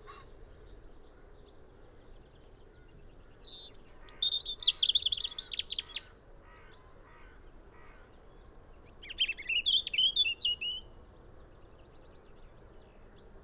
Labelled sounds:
European Robin (Erithacus rubecula)
- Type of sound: song